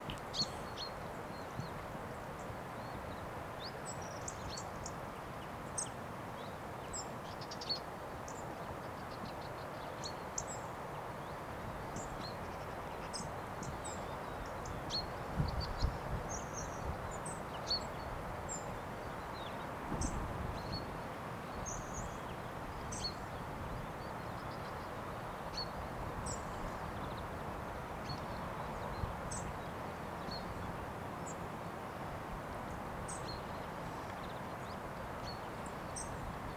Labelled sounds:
Common Chaffinch (Fringilla coelebs)
- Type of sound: call
- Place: Vila Nova de Cacela (near Tavira), Vila Real de Santo António, Faro, Portugal
- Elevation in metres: 0
- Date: 2019-10-27 08:12